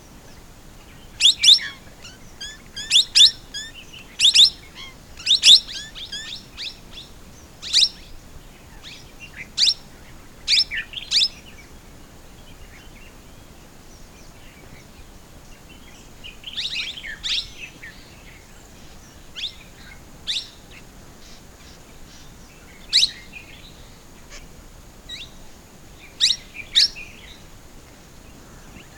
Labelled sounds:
Plum-headed Parakeet (Psittacula cyanocephala)
- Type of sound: call